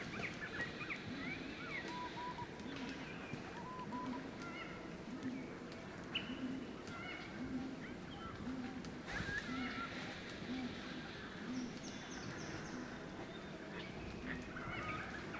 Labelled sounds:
Black-banded Fruit Dove (Ptilinopus alligator)
- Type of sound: call
- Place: Kakadu National Park (near Kakadu), Northern Territory, Australia
- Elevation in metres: 70
- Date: 2012-10-03 07:30
- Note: Note: Ptilinopus alligator calls are at very low frequency (200-250Hz) and are difficult to hear on this recording unless you listen with headphones or have speakers with sufficient frequency range. Peaceful Dove and Bar-shouldered Dove calls are more prominent on this recording, but Black-banded Fruit Dove's calls are significantly lower